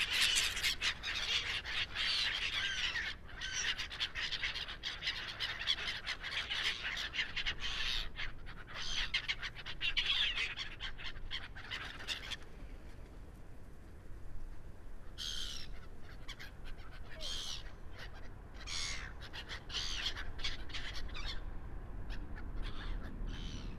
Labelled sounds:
Black-headed Gull (Chroicocephalus ridibundus)